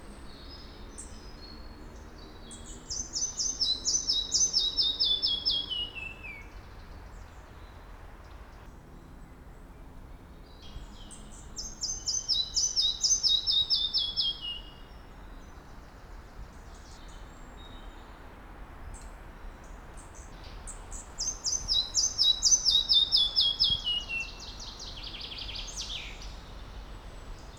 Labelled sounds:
Red-breasted Flycatcher (Ficedula parva)
- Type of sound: song
- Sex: male
- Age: adult
- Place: Kreisfreie Stadt Berlin (near Berlin), Berlin, Germany
- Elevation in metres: 30
- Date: 2023-06-19 08:00